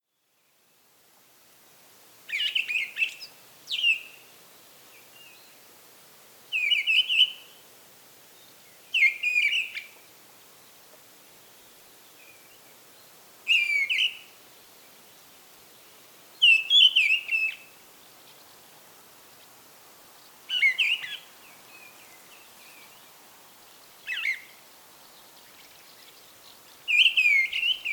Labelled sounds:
Mistle Thrush (Turdus viscivorus)
- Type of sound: song
- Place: Montagna dei Fiori, AP, Italy
- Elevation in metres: 1100
- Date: 2017-04-23 12:00